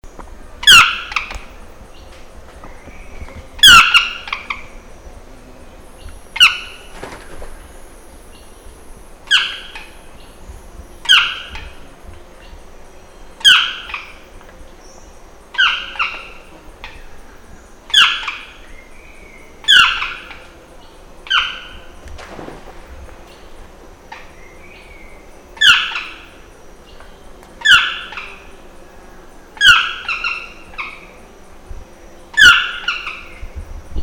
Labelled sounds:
Yellow-throated Toucan (Ramphastos ambiguus)
- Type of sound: song
- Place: Reserva Mangaloma, Pichincha, Ecuador
- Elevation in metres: 850
- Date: 2014-07-06 08:00